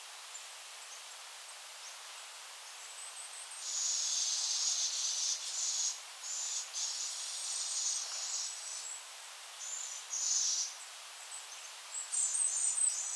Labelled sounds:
Goldcrest (Regulus regulus)